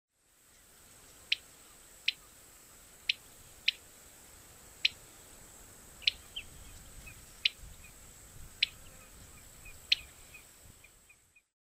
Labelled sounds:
Black-backed Water Tyrant (Fluvicola albiventer)
- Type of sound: call
- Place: Establecimiento El Dorado (Ruta 1 al sur de Cayastá), Departamento Garay, provincia de Santa Fe, Argentina
- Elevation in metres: 1